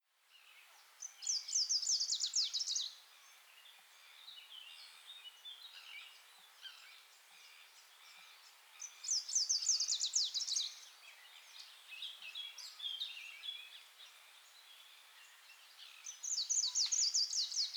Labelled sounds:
Greenish Warbler (Phylloscopus trochiloides)
- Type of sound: song
- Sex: male
- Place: Hel, Powiat pucki, Pomorskie, Poland
- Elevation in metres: 10
- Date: 2019-05-22 17:00